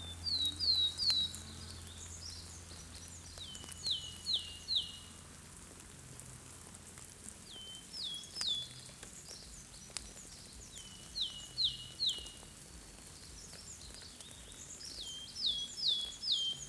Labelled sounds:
Willow Tit (Poecile montanus)